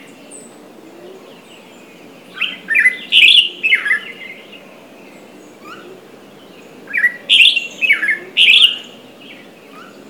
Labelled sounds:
Red-whiskered Bulbul (Pycnonotus jocosus)